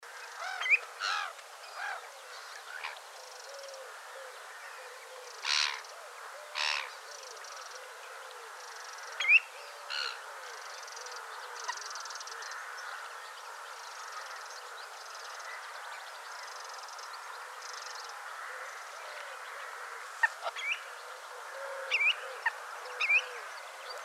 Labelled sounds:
Spotted Redshank (Tringa erythropus)
- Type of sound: call
- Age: adult
- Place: Kelling Lake, Norfolk, England, United Kingdom
- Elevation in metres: 0
- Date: 2021-08-04 06:20